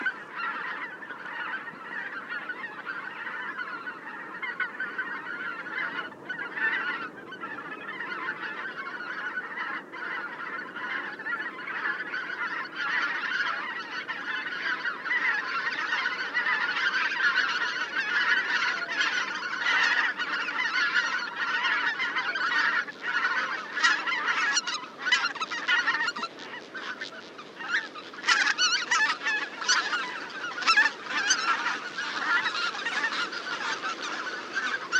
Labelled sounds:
Greater White-fronted Goose (Anser albifrons)
- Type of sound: flight call
- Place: North Slob, Wexford, County Wexford, Ireland
- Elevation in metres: 0
- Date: 2021-11-15 16:30